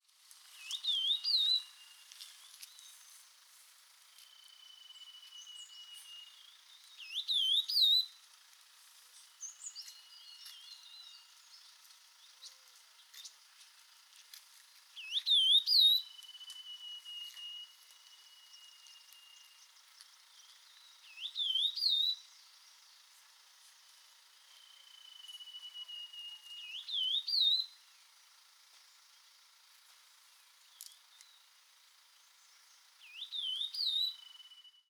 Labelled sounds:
Bar-throated Minla (Actinodura strigula)
- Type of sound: song
- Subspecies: castanicauda
- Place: Doi Inthanon National Park, Summit, Thailand
- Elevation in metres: 2500
- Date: 2022-04-11 09:30